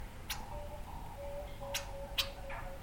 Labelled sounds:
Holub's Golden Weaver (Ploceus xanthops)
- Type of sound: call
- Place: Manyoni, Singida, Tanzania
- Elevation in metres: 1400
- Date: 2014-07-21 07:30